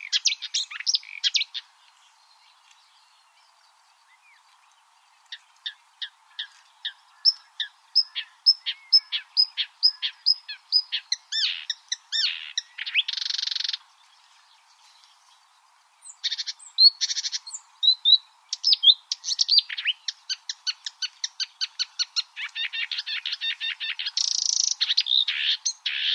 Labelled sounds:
Marsh Warbler (Acrocephalus palustris)
- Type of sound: song